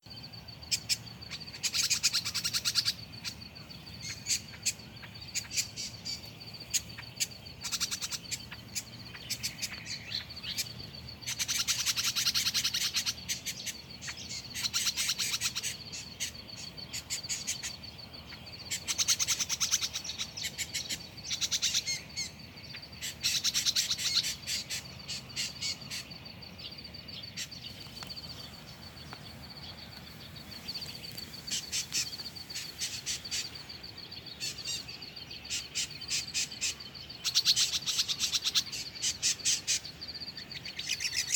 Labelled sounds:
Brown Honeyeater (Lichmera indistincta)
- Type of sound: dawn song
- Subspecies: indistincta
- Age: adult
- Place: Charles Darwin University, Darwin Municipality, Northern Territory, Australia
- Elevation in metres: 10
- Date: 2021-04-26 06:21